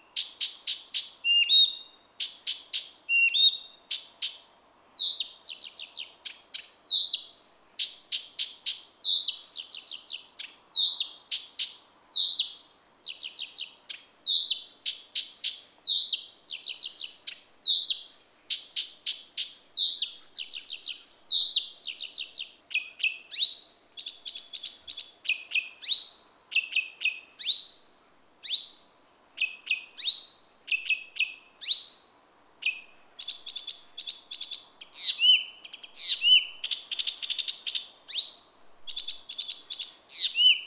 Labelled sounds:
Blyth's Reed Warbler (Acrocephalus dumetorum)